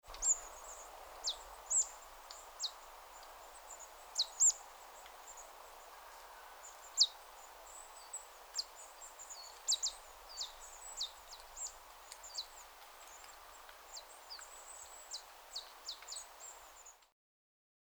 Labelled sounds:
Marsh Tit (Poecile palustris)
- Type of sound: call
- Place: Gmina Lipowiec Kościelny, mławski, mazowieckie, Poland
- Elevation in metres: 160
- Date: 2017-01-28 10:00